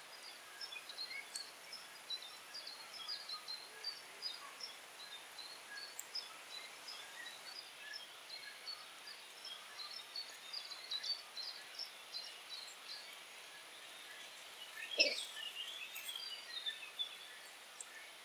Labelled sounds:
Water Rail (Rallus aquaticus)
- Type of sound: call